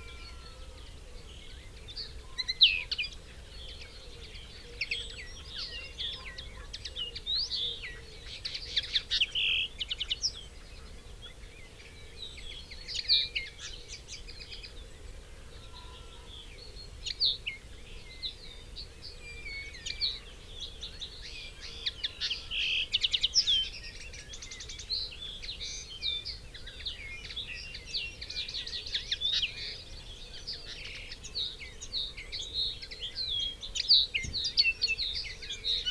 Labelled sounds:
Common Linnet (Linaria cannabina)